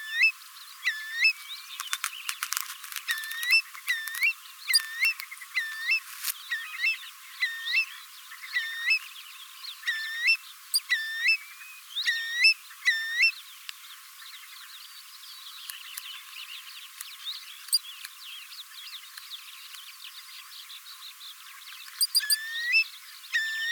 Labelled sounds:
Eurasian Curlew (Numenius arquata)
- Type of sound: call